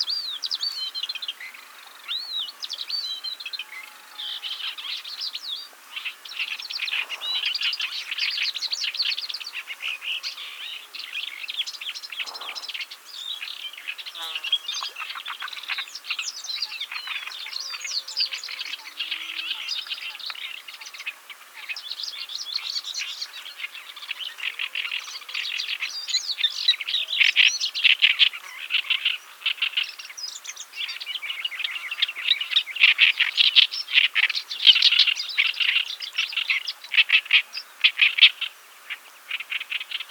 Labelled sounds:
Paddyfield Warbler (Acrocephalus agricola)
- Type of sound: song